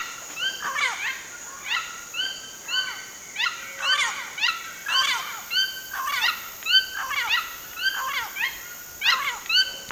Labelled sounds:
White-throated Toucan (Ramphastos tucanus)
- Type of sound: song
- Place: Shiripuno Lodge & Shiripuno Research Center, Ecuador
- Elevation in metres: 210
- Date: 2014-04-17 08:30